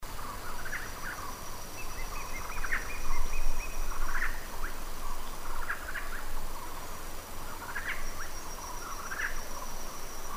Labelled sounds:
Collared Babbler (Gampsorhynchus torquatus)
- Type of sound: call
- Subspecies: saturatior
- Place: Fraser's Hill, Pahang, Malaysia
- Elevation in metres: 1100
- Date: 2011-09-10 07:50
- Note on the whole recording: small group in bamboo